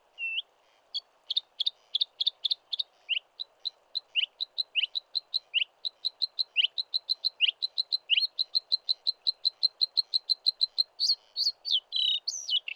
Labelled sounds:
Bluethroat (Luscinia svecica)
- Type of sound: song